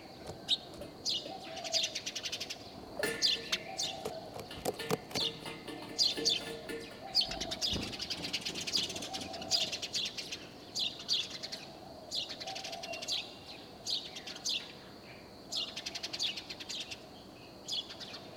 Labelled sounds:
Eurasian Tree Sparrow (Passer montanus)